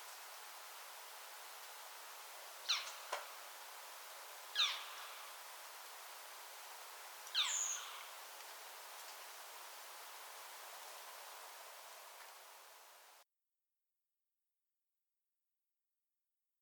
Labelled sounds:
Boreal Owl (Aegolius funereus)
- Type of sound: nocturnal flight call